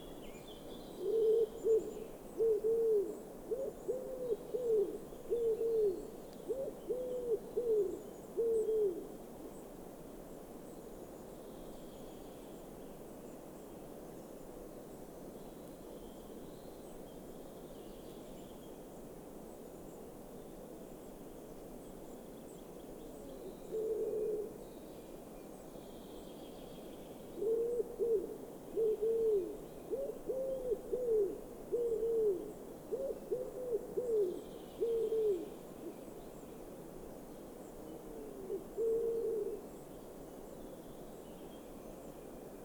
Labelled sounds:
Common Wood Pigeon (Columba palumbus)
- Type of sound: song
- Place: Stolowe Mts. National Park, Kłodzko County, Lower Silesian Voivodeship, Poland
- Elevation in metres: 700
- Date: 2020-06-22 08:30